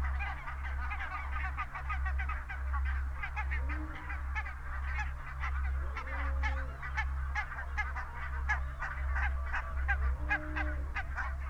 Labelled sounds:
Barnacle Goose (Branta leucopsis)